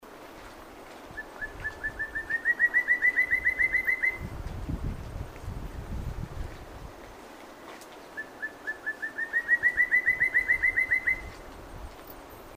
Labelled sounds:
Shining Flycatcher (Myiagra alecto)
- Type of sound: song
- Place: Brown River area, near Port Moresby, Papua New Guinea
- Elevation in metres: 20
- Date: 2009-07-02 07:00